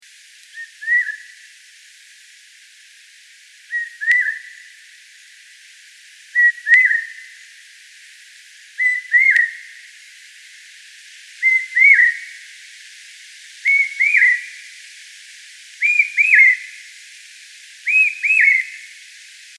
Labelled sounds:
Large Hawk-Cuckoo (Hierococcyx sparverioides)
- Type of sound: song
- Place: Tam Dao, Vietnam